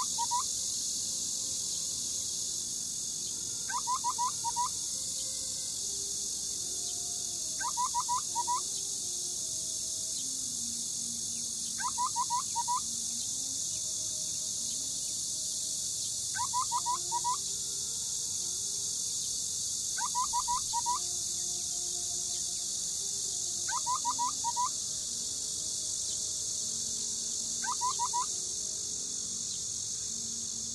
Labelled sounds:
Taiwan Scimitar Babbler (Pomatorhinus musicus)
- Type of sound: song